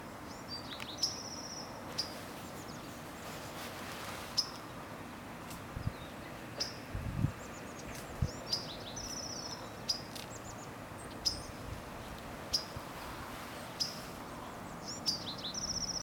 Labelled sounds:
Northern Waterthrush (Parkesia noveboracensis)
- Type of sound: call
- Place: Santa Cruz, Santa Cruz County, California, United States
- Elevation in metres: 10
- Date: 2014-09-01 09:30
- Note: Vagrant in this region. Foggy, Beaufort 1, 64 F, unknown age and sex. This file is a cut of a longer sound recording